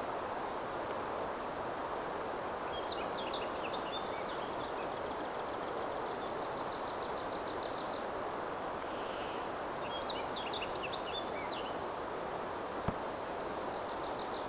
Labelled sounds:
Arctic Warbler (Phylloscopus borealis)
- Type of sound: song